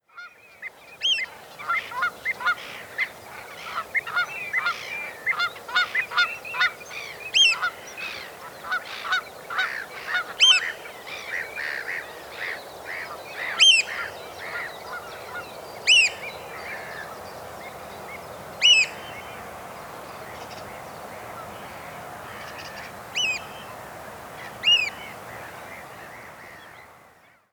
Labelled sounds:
Eurasian Oystercatcher (Haematopus ostralegus)
- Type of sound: flight call
- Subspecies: ostralegus
- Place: Kruibeke, Oost-Vlaanderen, Vlaanderen, Belgium
- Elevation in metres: 0
- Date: 2020-03-19 09:00